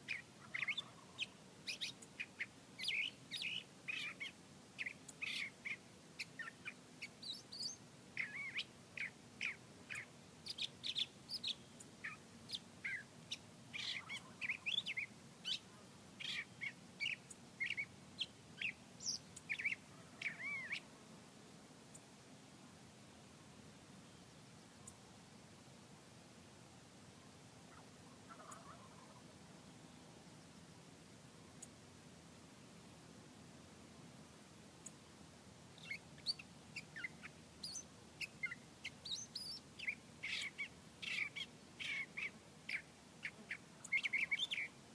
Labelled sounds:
California Thrasher (Toxostoma redivivum)
- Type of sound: song